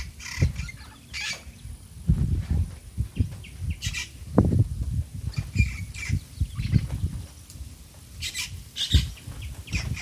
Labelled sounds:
Short-tailed Parrot (Graydidascalus brachyurus)